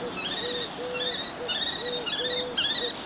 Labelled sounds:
Icterine Warbler (Hippolais icterina)
- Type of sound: song
- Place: Gedser, Danmarksgade, Denmark
- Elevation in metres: 8
- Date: 2017-05-26 07:05